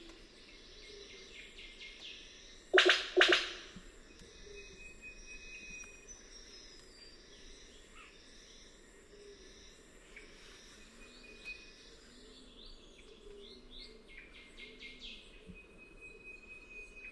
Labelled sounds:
Black Sicklebill (Epimachus fastosus)
- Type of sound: call
- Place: nr German Camp, Syoubri, Arfak Mountains, Indonesia
- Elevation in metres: 2000
- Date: 2017-09-13 07:00